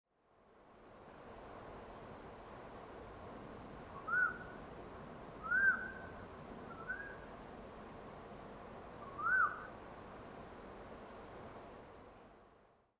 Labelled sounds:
Asian Koel (Eudynamys scolopaceus)
- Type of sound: song, nocturnal song
- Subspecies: chinensis
- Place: Tianlin Community, Shanghai, China
- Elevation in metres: 10
- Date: 2022-06-06 02:20